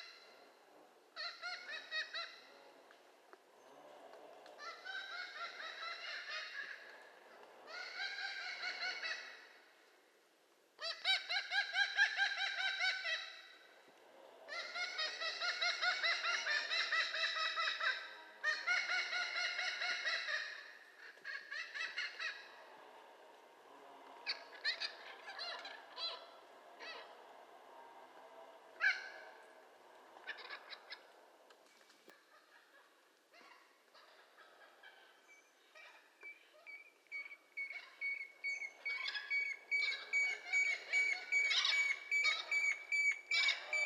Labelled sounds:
Thick-billed Parrot (Rhynchopsitta pachyrhyncha)
- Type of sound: call